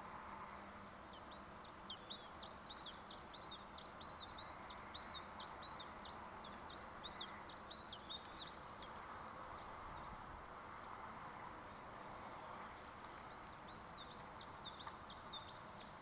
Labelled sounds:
Common Chiffchaff (Phylloscopus collybita)
- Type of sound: song